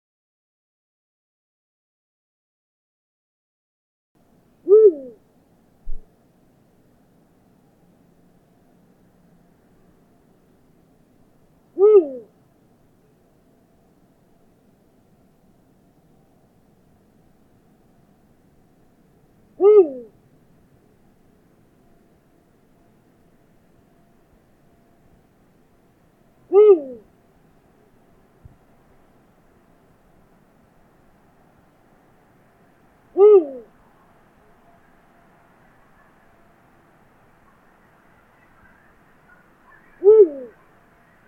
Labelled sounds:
Eurasian Eagle-Owl (Bubo bubo)
- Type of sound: song
- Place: Nienburg/Weser (near Marklohe), Detmold, Lower Saxony, Germany
- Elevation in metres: 60
- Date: 2023-02-06 20:00